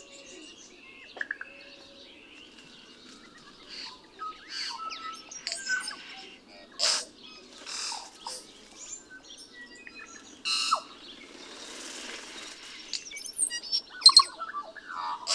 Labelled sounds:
Tui (Prosthemadera novaeseelandiae)
- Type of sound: song